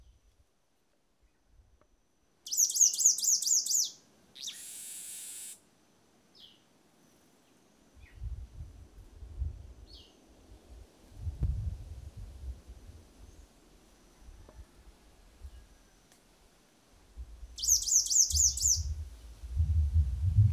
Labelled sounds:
Lesser Antillean Bullfinch (Loxigilla noctis)
- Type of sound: call, song
- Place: Saba, Netherlands
- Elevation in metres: 320
- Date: 2013-02-28 09:25
- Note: 8 notes in song, ending in somewhat 2 noted longer buzz, then 5-noted song near end. The bird was found on the All Too Far trail quite a way lower in elevation away from the trail head confluence with Sandy Cruz. At the lowest of 2 wider east-west switchbacks. Adult male recorded giving song. It was associating with a very washed out medium cold gray bird (possibly hy male?) I saw no other LANB individuals with an appearance like the aforementioned washed-out bird during my stay, only warmer brownish female-types. Adult male flew to end of bough perching merely 3-4 feet from my recorder below eye level- just after beginning recording- fortuitous indeed. It then moved a few feet farther away for the second song in the recording, lacking the buzz. Habitat was notably drier here with somewhat shorter trees, yet still quite profuse understory. Recorder Sony PCM-D50. No modification made other than to cut small portion of wind and noise off beginning and end. Domesticated chicken also crowing in background. Resident